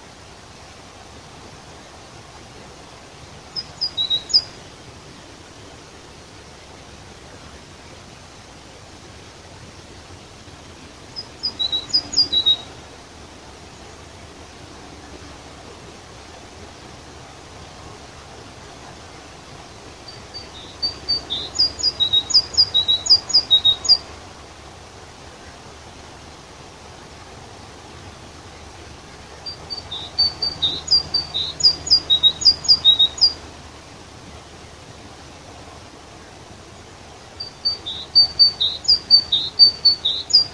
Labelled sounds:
Great Tit (Parus major)
- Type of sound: song